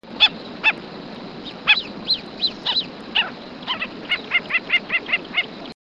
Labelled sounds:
White-backed Stilt (Himantopus melanurus)
- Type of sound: call
- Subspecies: melanurus
- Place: Bairro do Jaceguava, São Paulo, SP, Brazil
- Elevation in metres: 745
- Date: 2008-10-10 09:30
- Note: 11individuals flying